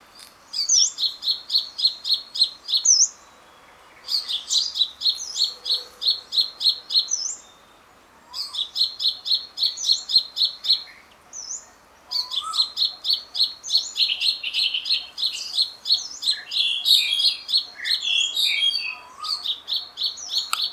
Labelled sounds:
Brown-throated Sunbird (Anthreptes malacensis)
- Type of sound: call
- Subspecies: malacensis
- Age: adult
- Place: Yan Nawa (near Bangkok), Sathon, Krung Thep Maha Nakhon, Thailand
- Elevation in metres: 0
- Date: 2023-11-18 14:08
- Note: Call with ybw in bg